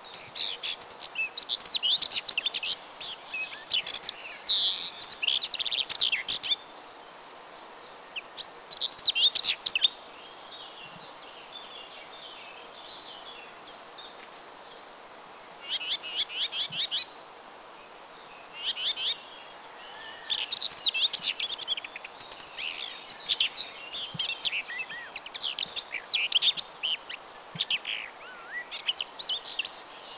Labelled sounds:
Common Whitethroat (Sylvia communis)
- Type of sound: song